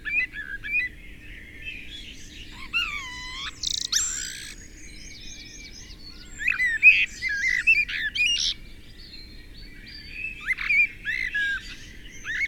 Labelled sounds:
Common Blackbird (Turdus merula)